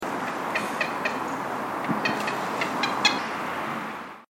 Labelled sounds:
Common Moorhen (Gallinula chloropus)
- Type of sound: call
- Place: Parque do Lago, Cidade da cultura, Santiago de Compostela, A Coruña, Galicia, Spain
- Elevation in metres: 260
- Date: 2020-10-02 19:00